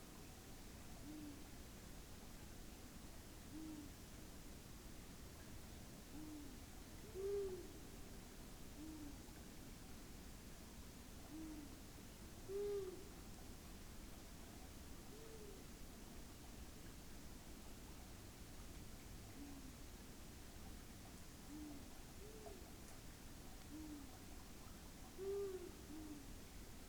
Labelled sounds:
Long-eared Owl (Asio otus)